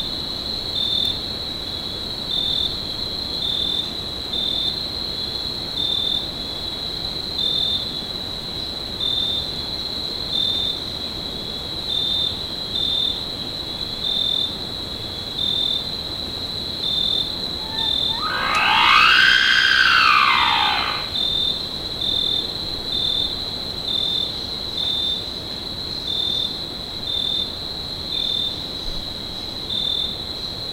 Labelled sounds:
Wattled Guan (Aburria aburri)
- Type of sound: song